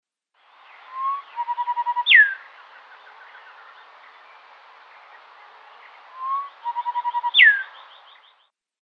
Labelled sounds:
Niceforo's Wren (Thryophilus nicefori)
- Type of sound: song
- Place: Colombia Barrio El Poblado (alrededores de San Gil), Vereda Buenos Aires, municipio San Gil, Santander, Colombia
- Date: 2000-03-07